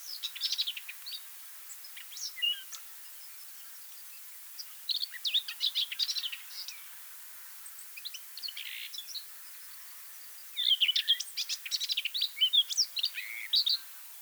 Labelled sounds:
Common Whitethroat (Curruca communis)